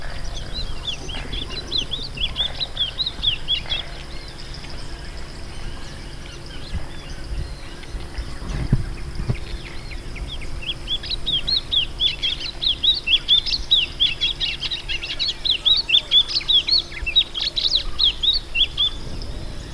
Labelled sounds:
Wing-barred Seedeater (Sporophila americana)
- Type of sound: song
- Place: Itapiranga, Amazonas, Brazil
- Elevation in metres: 10
- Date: 2017-02-23 07:30